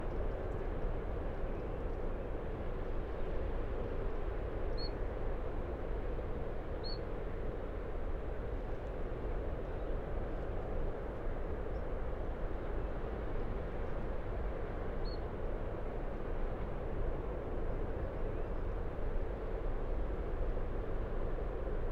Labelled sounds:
Common Chiffchaff (Phylloscopus collybita)
- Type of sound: call
- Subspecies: tristis
- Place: Cahore Marsh, Ireland
- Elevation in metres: 0
- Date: 2022-03-22 17:00